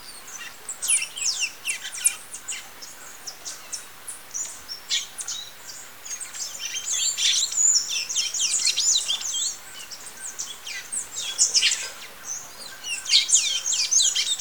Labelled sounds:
Blue-grey Tanager (Thraupis episcopus)
- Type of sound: song
- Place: Bremen-Cuchillas, Vereda Cruces, Filandia, Quindío, Colombia
- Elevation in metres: 1890
- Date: 2008-02-08 09:20
- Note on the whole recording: In a mixed flock of tanagers. ID accurancy: 100%. Habitat: Low montane forest border. Code: OHM024A_1036 Thraupis episcopus. Equipment: Marantz PMD 222 with Sennheiser ME 66, TDK 60 SA-II